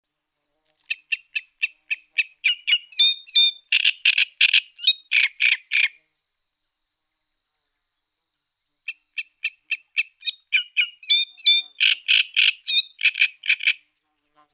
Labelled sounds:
Great Reed Warbler (Acrocephalus arundinaceus)
- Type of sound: song
- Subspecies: arundinaceus
- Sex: male
- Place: Klesiv, Sarnens'kyi district, Rivnens'ka oblast, Ukraine
- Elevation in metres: 150
- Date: 2015-05-04 19:00